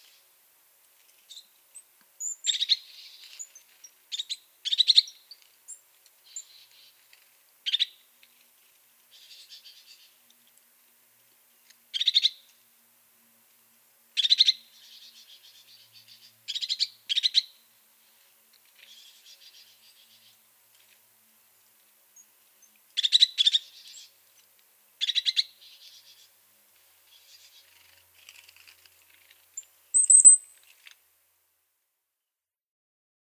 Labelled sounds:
European Crested Tit (Lophophanes cristatus)
- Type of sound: call